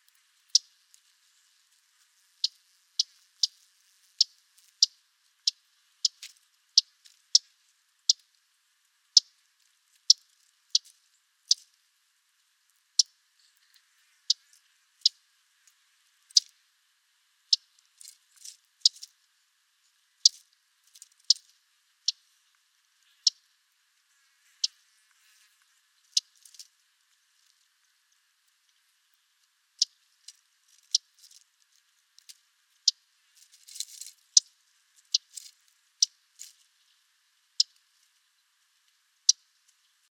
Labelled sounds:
MacGillivray's Warbler (Geothlypis tolmiei)
- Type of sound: call